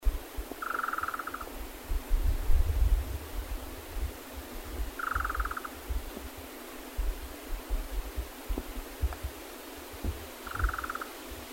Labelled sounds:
Surucua Trogon (Trogon surrucura)
- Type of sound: call
- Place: Juquitiba, São Paulo, Brazil
- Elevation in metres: 700
- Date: 2011-04-14 08:00